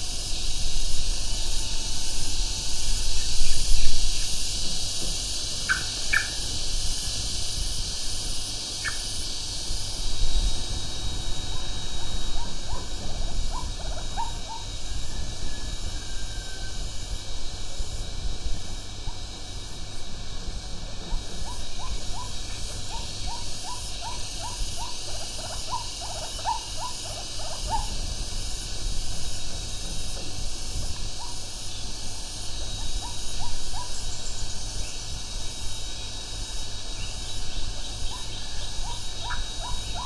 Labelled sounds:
White-breasted Waterhen (Amaurornis phoenicurus)
- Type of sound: song